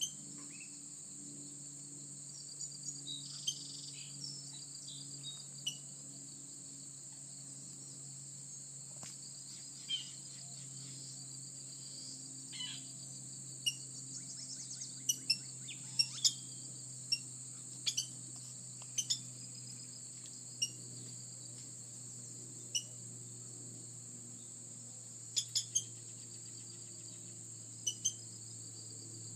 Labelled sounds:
Virginia Rail (Rallus limicola)